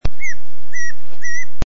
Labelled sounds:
Tawny Antpitta (Grallaria quitensis)
- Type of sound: song
- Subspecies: quitensis
- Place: Gualaceao-Limon road, Ecuador